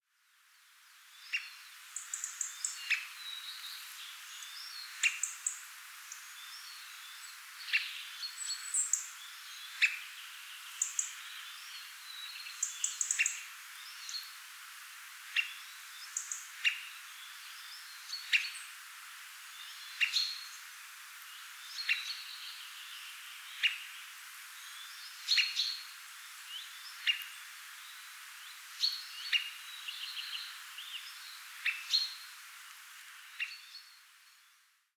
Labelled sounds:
Eurasian Three-toed Woodpecker (Picoides tridactylus)
- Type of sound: call
- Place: Tromsdalen, Verdal, Nord-Trøndelag, Norway
- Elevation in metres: 260
- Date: 2015-05-18 06:00